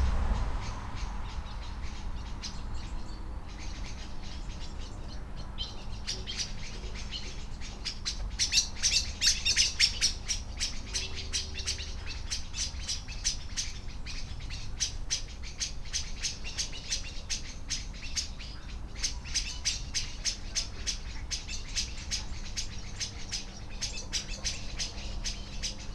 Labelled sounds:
Common Blackbird (Turdus merula)